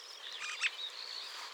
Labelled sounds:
Ring Ouzel (Turdus torquatus)
- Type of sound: flight call, outburst, rolled call
- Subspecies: torquatus
- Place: Davron, Yvelines, Île-de-France, France
- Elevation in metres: 110
- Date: 2020-04-11 07:00